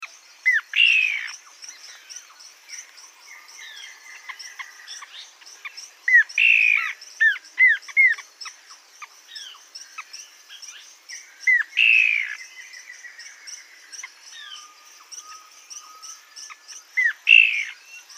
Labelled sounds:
Riparian Antbird (Cercomacroides fuscicauda)
- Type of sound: call, duet, song
- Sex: female, male
- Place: Oceania, Madre de Dios, Peru
- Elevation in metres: 250
- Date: 2009-10-29 06:50
- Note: song from the male, one song duet, and a few calls from the male bird